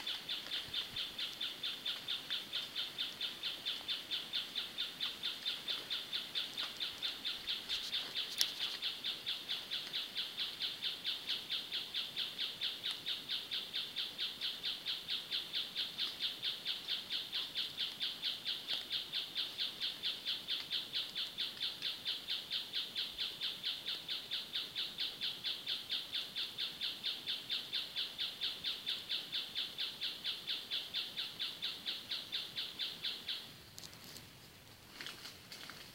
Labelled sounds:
Magdalena Tapaculo (Scytalopus rodriguezi)
- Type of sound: song